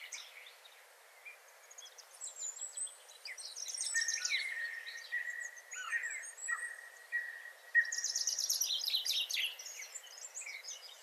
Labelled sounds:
Greater Spotted Eagle (Clanga clanga)